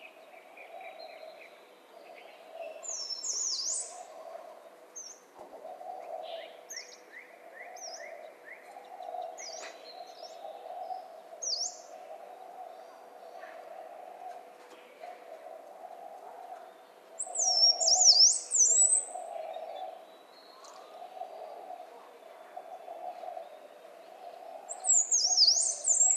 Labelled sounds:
Yellow-browed Warbler (Phylloscopus inornatus)